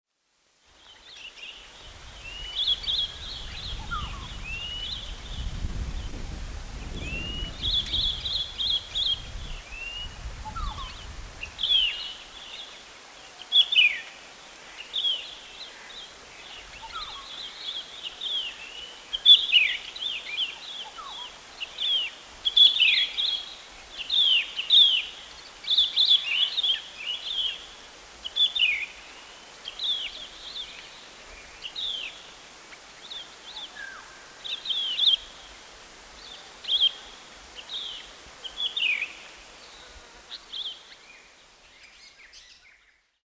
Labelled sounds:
Sooty-headed Bulbul (Pycnonotus aurigaster)
- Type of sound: song
- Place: Cambodia Tmat Boey, Preah Vihear Province, Cambodia
- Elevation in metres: 100